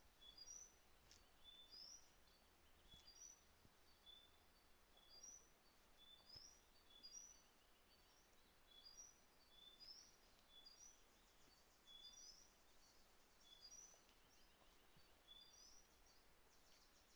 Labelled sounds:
Large-billed Leaf Warbler (Phylloscopus magnirostris)
- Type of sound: call